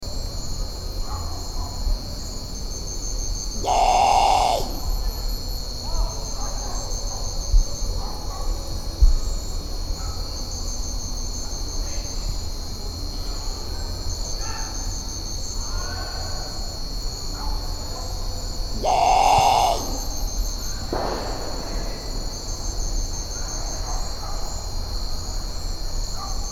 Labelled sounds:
Great Potoo (Nyctibius grandis)
- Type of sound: song
- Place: Alta Floresta, MT, Brazil
- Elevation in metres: 290
- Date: 2006-06-23 20:30